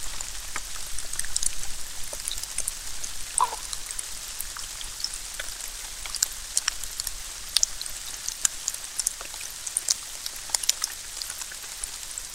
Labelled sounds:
Northern Raven (Corvus corax)
- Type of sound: call